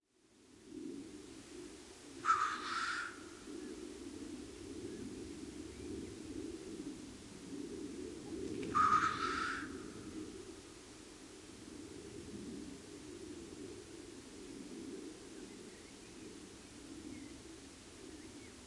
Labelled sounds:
Black Grouse (Lyrurus tetrix)
- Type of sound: song
- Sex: male
- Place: Puhatu, Alutaguse Rural Municipality, Ida-Viru maakond, Estonia
- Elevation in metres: 40
- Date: 2023-04-28 21:00